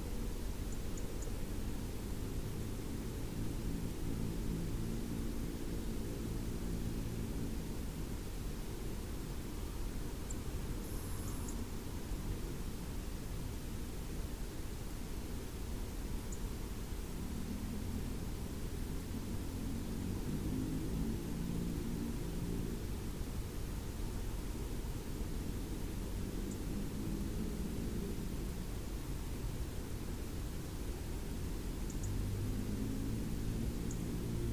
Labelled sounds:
European Robin (Erithacus rubecula)
- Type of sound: nocturnal flight call